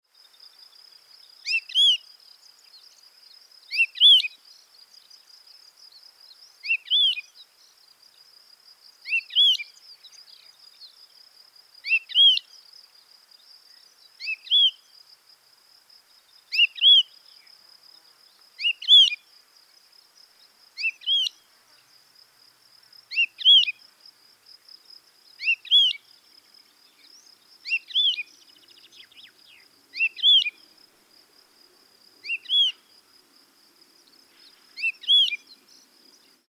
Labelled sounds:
Woodlark (Lullula arborea)
- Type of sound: call
- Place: El Barco de Ávila - Piedrahíta (Alto Tormes y Valle del Corneja) (near Hoyos del Espino), Ávila, Castilla y León, Spain
- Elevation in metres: 1600
- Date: 2017-05-01 09:00
- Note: from ground